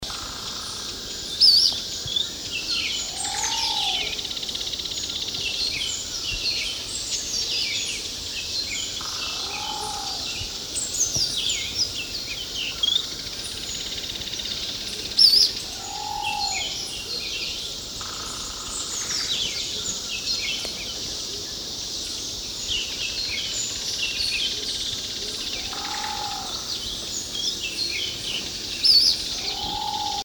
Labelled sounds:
Greenish Elaenia (Myiopagis viridicata)
- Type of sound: song
- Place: Esmeraldas: Cerro Mutile, San Mateo 40 m, Ecuador
- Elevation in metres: 70
- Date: 2019-04-19 06:14